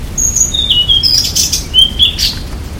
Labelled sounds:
Hainan Blue Flycatcher (Cyornis hainanus)
- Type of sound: song
- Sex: male
- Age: adult
- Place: Hong Kong, China
- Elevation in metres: 200
- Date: 2022-04-30 10:30